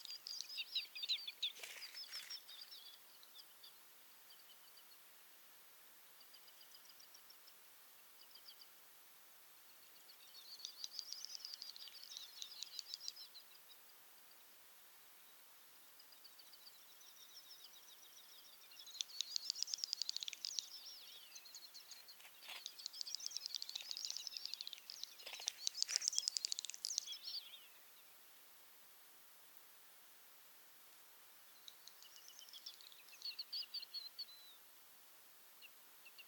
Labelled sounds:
Great Snipe (Gallinago media)
- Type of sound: song